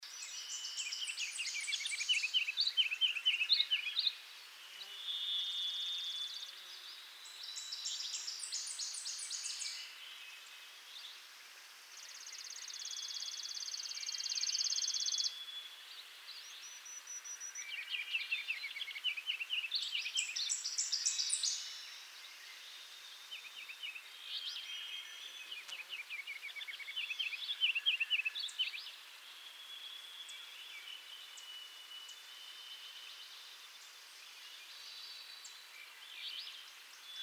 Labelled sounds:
Ruby-crowned Kinglet (Corthylio calendula)
- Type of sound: song
- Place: Beaver Lake Recreation Site, Liard Highway Km 10, British Columbia, Canada
- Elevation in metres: 550
- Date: 2014-06-15 04:46